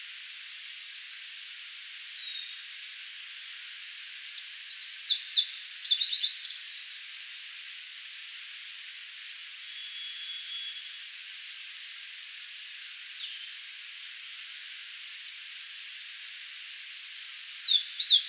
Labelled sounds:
Sooty Fox Sparrow (Passerella unalaschcensis)
- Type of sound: song